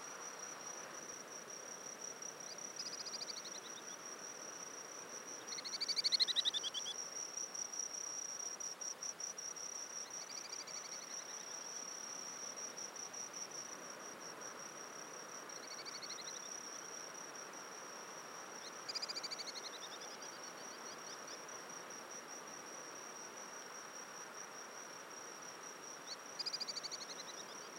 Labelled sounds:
Common Miner (Geositta cunicularia)
- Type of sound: song